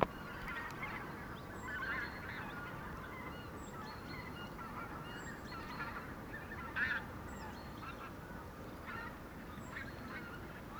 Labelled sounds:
Greylag Goose (Anser anser)
- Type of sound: call, flight call
- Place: Bratislava, Bratislava IV, Bratislava Region, Slovakia
- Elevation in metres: 140
- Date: 2023-02-24 17:00
- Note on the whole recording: a mixed flock of geese, clear sky, +10 degrees Celsius, no wind, high-passed